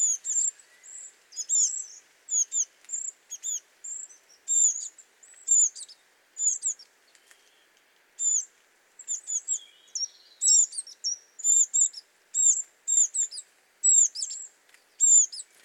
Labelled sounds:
European Crested Tit (Lophophanes cristatus)
- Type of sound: begging call